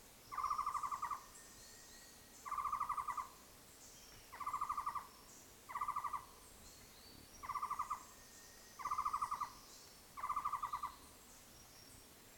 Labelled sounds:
Tepui Antpitta (Myrmothera simplex)
- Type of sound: call